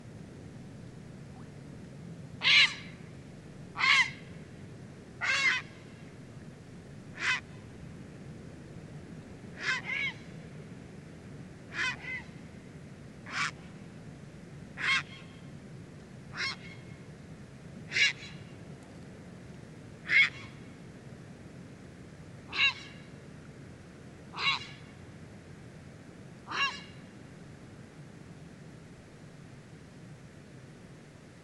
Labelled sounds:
Grey Heron (Ardea cinerea)
- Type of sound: nocturnal flight call
- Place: Barleycove, County Cork, Ireland
- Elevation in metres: 0
- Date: 2022-07-28 02:00